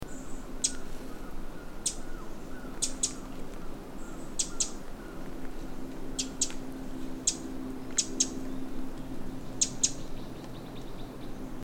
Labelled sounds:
Pacific Wren (Troglodytes pacificus)
- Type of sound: call
- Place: Rocky Point Bird Observatory, Metchosin, Vancouver Island, BC, Canada
- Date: 2012-09-01 09:15